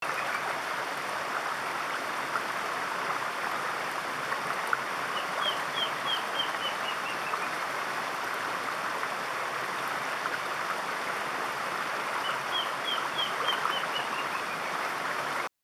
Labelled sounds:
Parker's Antbird (Cercomacroides parkeri)
- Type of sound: call
- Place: Líbano, Tolima, Colombia
- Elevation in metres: 1600
- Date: 2014-09-25 15:30